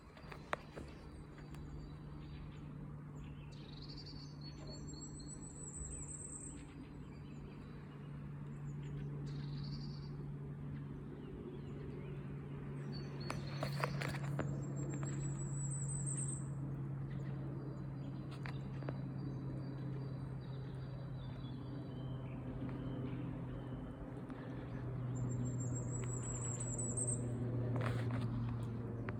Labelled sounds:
Common Firecrest (Regulus ignicapilla)
- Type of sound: song
- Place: Uppsala, Uppsala, Uppsala län, Sweden
- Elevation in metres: 40
- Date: 2023-04-26 08:30